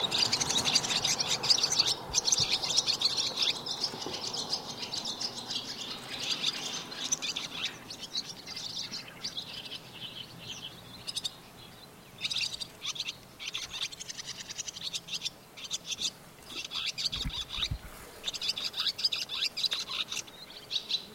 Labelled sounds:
Barn Swallow (Hirundo rustica)
- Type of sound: call
- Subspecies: tytleri
- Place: Dashinchilen, Bulgan, Mongolia
- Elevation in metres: 950
- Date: 2017-05-29 18:00